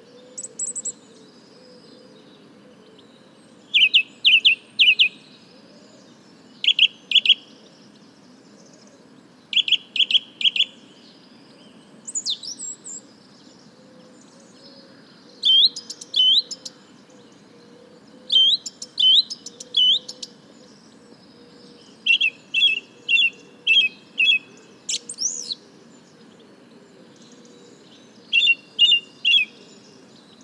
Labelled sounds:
Song Thrush (Turdus philomelos)
- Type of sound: song